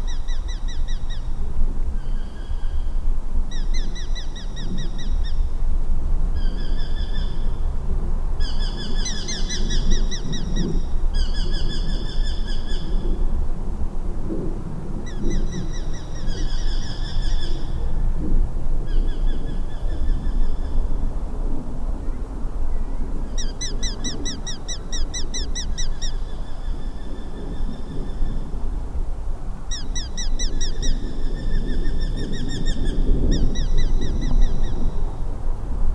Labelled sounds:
Eurasian Hobby (Falco subbuteo)
- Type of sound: begging call